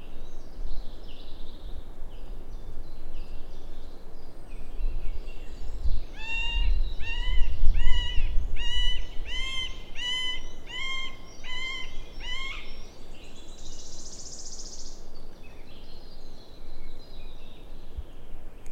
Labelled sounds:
Middle Spotted Woodpecker (Dendrocoptes medius)
- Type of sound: song